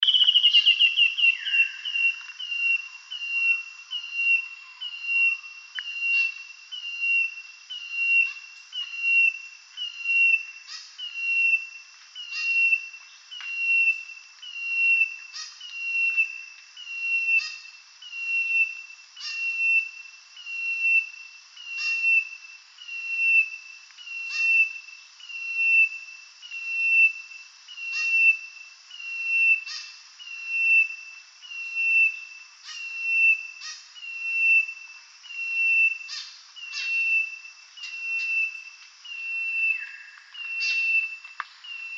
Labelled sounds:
Yellow-breasted Tailorbird (Orthotomus samarensis)
- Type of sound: song
- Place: Rajah Sikatuna NP, Bohol, Philippines
- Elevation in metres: 380
- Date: 2016-05-22 07:30
- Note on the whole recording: partial recording of introductory notes and then complete recording of song